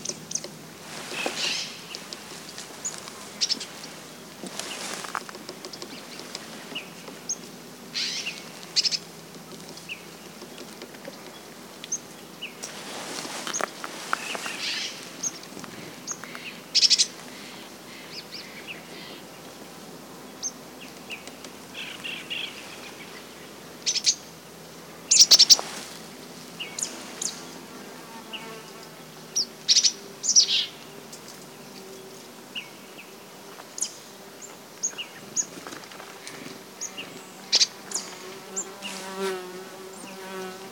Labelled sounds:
Mountain Chickadee (Poecile gambeli)